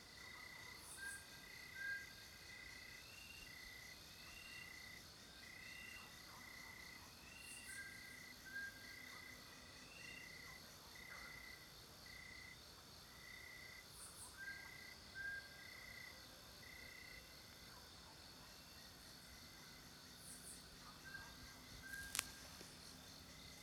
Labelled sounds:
Mountain Scops Owl (Otus spilocephalus)
- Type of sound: call
- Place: Tian Chi, Jian Feng Ling, Hainan, China
- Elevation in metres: 800
- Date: 2023-03-13 18:00